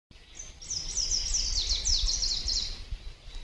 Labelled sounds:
Greenish Warbler (Phylloscopus trochiloides)
- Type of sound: song
- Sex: male
- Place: Haninge Municipality, Stockholms län, Sweden
- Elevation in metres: 50
- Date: 2023-06-17 09:40